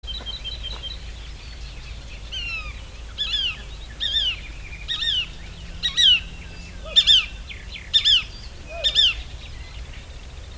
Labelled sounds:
Shikra (Accipiter badius)
- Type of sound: call
- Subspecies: cenchroides
- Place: Karaulbazar District, Bukhara Province, Uzbekistan
- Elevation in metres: 220
- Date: 2014-05-09 05:00